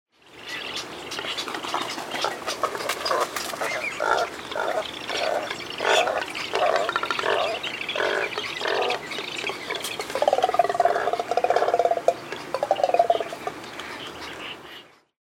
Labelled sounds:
Double-crested Cormorant (Nannopterum auritum)
- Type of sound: call, flight call
- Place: Wakodahatchee Wetlands, Palm Beach County, Florida, United States
- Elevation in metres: 10
- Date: 2014-07-11 14:43
- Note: one flew to nest and several more called from colony